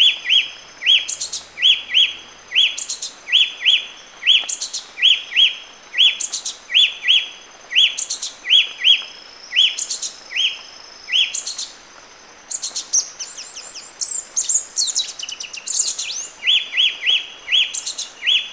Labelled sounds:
Ochre-breasted Tanager (Chlorothraupis stolzmanni)